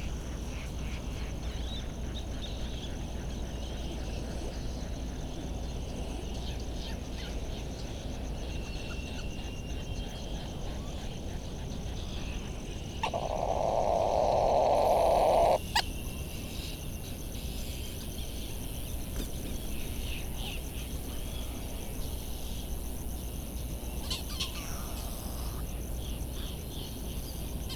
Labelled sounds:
Bonin Petrel (Pterodroma hypoleuca)